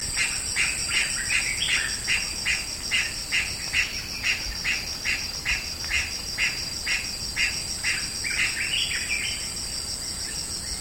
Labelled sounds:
Black-and-red Broadbill (Cymbirhynchus macrorhynchos)
- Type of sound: call
- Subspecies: macrorhynchos
- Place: Sumatra, Way Kambas, Indonesia
- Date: 2002-04-28